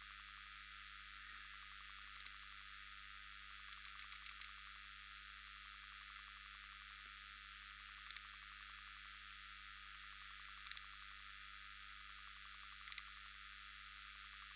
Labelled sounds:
Dodecanese Bright Bush-cricket (Poecilimon deplanatus)
- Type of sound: calling song